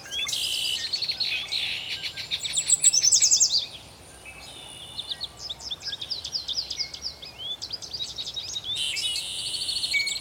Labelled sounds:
American Yellow Warbler (Setophaga aestiva)
- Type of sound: song